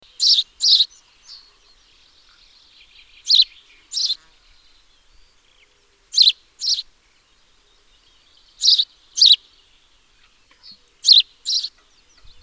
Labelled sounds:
House Sparrow (Passer domesticus)
- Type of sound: song
- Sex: male
- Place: Janowica village, Poland
- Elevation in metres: 170
- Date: 2010-04-18 10:00
- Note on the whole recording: Bird sitting on the roof top, lonely male, undirected song - not developing song in to the trills like in presence of female : XC151157 ; XC151150